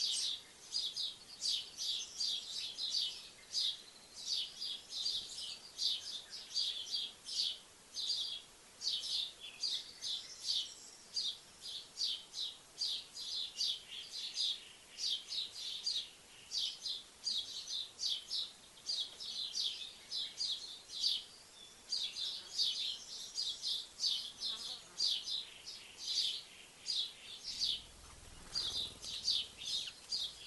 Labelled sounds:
House Sparrow (Passer domesticus)